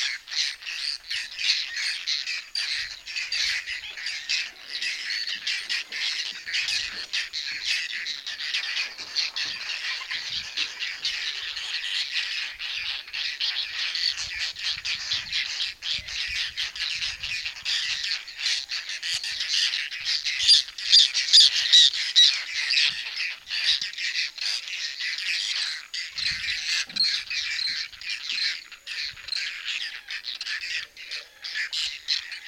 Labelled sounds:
Whiskered Tern (Chlidonias hybrida)
- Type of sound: call